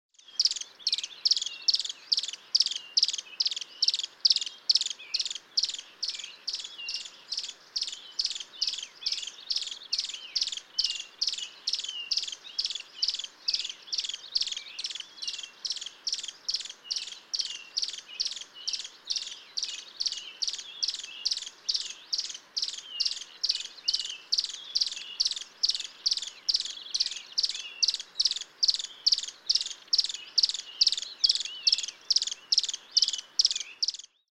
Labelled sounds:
Thorn-tailed Rayadito (Aphrastura spinicauda)
- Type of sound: dawn song, song
- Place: Termas de Chillan, VIII Region, Chile
- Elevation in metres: 1300
- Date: 2018-12-02 06:00
- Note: This dawn song was heard in forested habitat (both here and further south in C Chile)